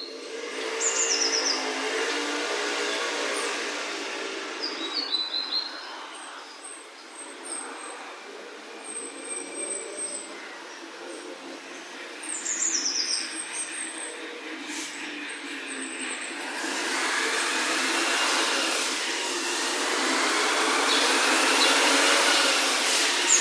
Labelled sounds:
Great Tit (Parus major)